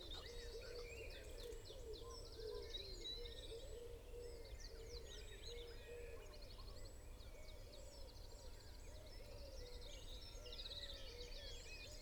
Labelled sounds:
Eurasian Wren (Troglodytes troglodytes)
- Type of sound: song